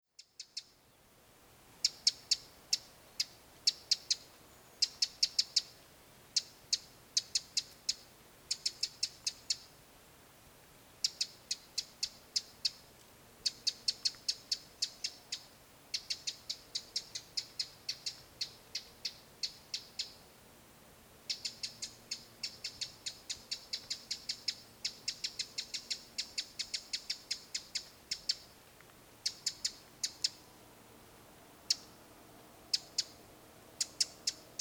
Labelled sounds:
Eurasian Wren (Troglodytes troglodytes)
- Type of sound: alarm call
- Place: Naturpark Stromberg-Heuchelberg, Baden-Württemberg, Germany
- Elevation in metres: 400
- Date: 2015-11-04
- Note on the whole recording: Foraging close to ground. Probably calling because of my presence. Late morning